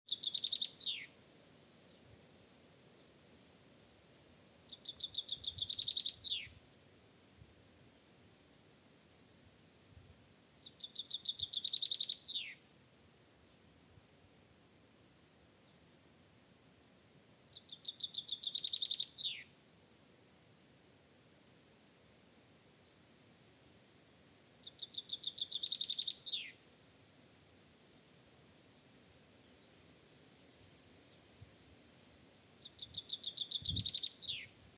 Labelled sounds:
Common Chaffinch (Fringilla coelebs)
- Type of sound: song
- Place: Castelsilano, Province of Crotone, Calabria, Italy
- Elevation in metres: 170
- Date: 2023-05-12 14:18